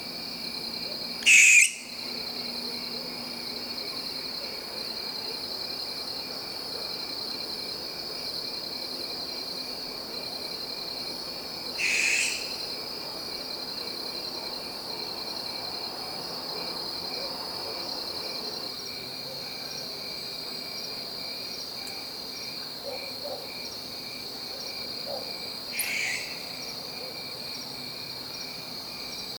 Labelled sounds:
American Barn Owl (Tyto furcata)
- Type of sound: flight call
- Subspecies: tuidara
- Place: Campo Mourão, estado do Paraná., Brazil
- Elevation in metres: 500
- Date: 2016-04-06 13:00